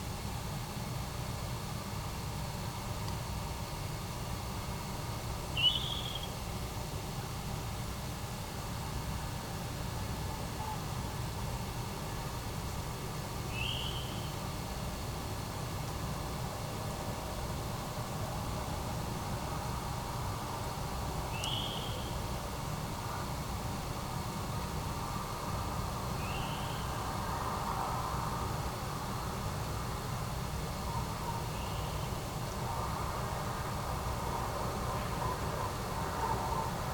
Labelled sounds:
Water Rail (Rallus aquaticus)
- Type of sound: nocturnal flight call
- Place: Tournai, Hainaut, Wallonie, Belgium
- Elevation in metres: 20
- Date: 2020-04-04 02:30